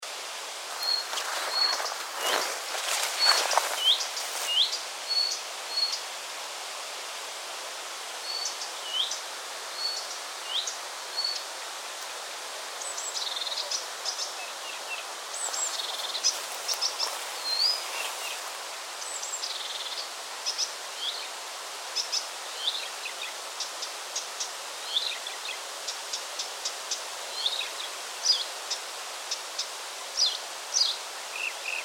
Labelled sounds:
Blyth's Reed Warbler (Acrocephalus dumetorum)
- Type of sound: song
- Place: Hel, Powiat pucki, Pomorskie, Poland
- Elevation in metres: 0
- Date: 2021-06-07 06:30
- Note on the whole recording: śpiewający od kilku dni